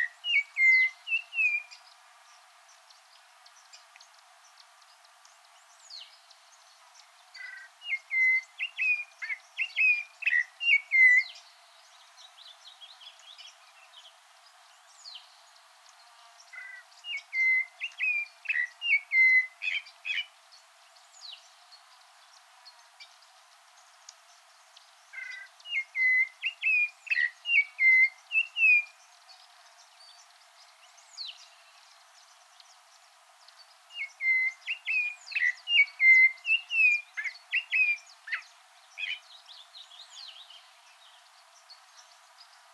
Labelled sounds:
Rufous-bellied Thrush (Turdus rufiventris)
- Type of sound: song